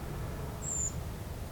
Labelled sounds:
Redwing (Turdus iliacus)
- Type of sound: Nocturnal flight call, flight call
- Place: Châlons-en-Champagne, Marne, Grand Est, France
- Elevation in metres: 90
- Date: 2018-11-14 00:00